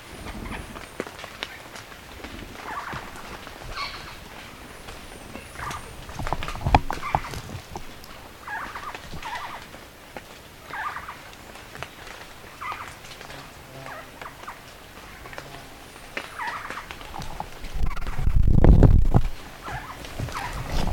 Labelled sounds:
Crested Quetzal (Pharomachrus antisianus)